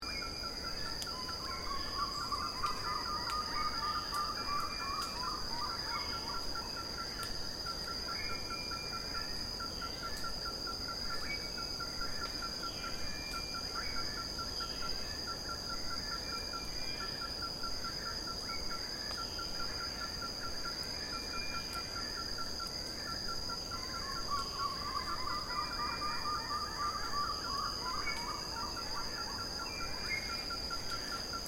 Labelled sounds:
Red-billed Dwarf Hornbill (Lophoceros camurus)
- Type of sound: song
- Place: Mbam et Djerem National Park, WCS research station for Chimpanzee studies, main camp, Cameroon
- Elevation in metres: 750
- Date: 2019-03-04 18:00
- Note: I heard two males calling fron canopy on forest interior , they were ver active in the morning near to primates as Colobos and chimpancee. Recording distance was 15 meters